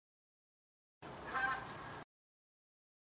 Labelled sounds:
Greylag Goose (Anser anser)
- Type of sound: nocturnal flight call
- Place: Poznań, Poznań, wielkopolskie, Poland
- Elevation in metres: 80
- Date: 2020-03-30 23:00
- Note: single migrating bird of unknown goose species which "said only one quack word"